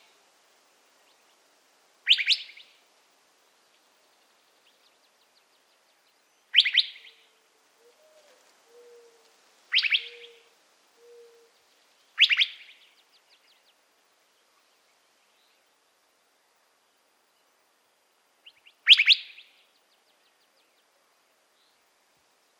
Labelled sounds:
Curve-billed Thrasher (Toxostoma curvirostre)
- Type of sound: call